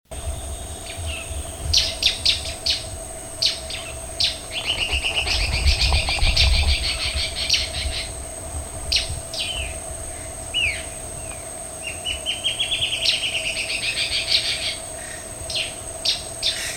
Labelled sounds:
Guianan Warbling Antbird (Hypocnemis cantator)
- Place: PNN Chiribiquete, cunaré- Amú, Colombia
- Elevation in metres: 350
- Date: 2001-01-02